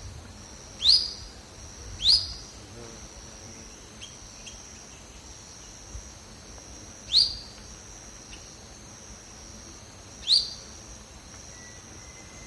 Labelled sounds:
Yellow-olive Flatbill (Tolmomyias sulphurescens)
- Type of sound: song